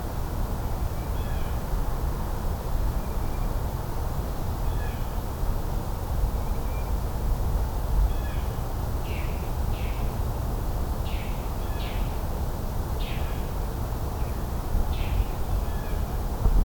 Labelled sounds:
Blue Jay (Cyanocitta cristata)
- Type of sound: call
- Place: Tredyffrin Township (near Wayne), Chester County, Pennsylvania, United States
- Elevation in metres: 50
- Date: 2017-01-15 12:39